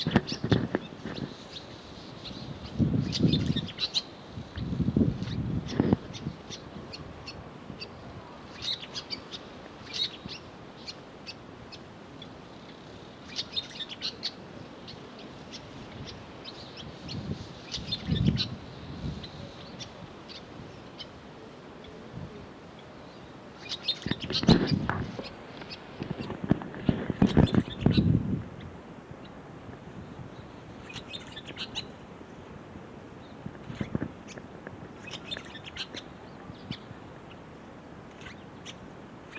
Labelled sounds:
Gurney's Sugarbird (Promerops gurneyi)
- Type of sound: alarm call
- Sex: male
- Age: juvenile
- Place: Paardeplaats, Lydenburg, Mpumalanga, South Africa
- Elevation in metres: 1900
- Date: 1991-10-10 08:30